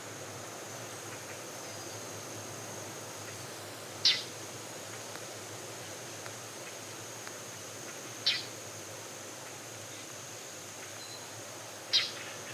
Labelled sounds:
Yellow-breasted Chat (Icteria virens)
- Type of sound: call